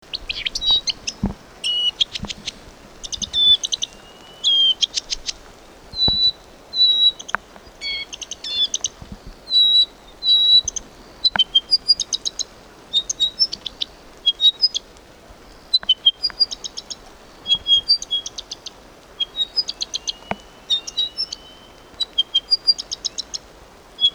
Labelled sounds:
Melodious Lark (Mirafra cheniana)
- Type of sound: imitation, song
- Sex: male
- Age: adult
- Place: Grassland east of Philippolis town, Philippolis, Free State, South Africa
- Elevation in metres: 1500
- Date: 2021-12-21 06:00
- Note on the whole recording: sitting on fence calling